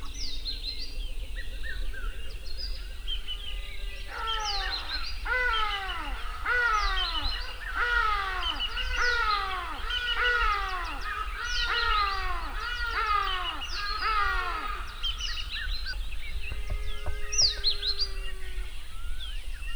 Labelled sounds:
Hadada Ibis (Bostrychia hagedash)
- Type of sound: call